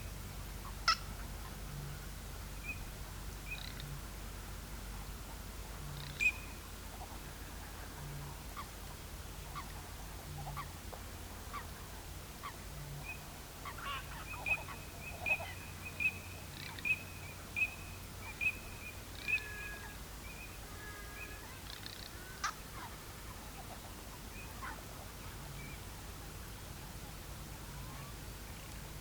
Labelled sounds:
Eurasian Teal (Anas crecca)
- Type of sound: flight call